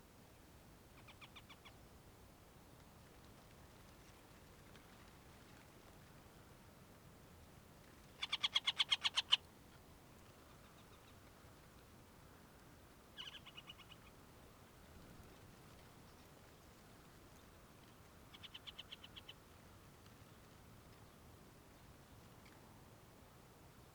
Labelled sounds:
Montagu's Harrier (Circus pygargus)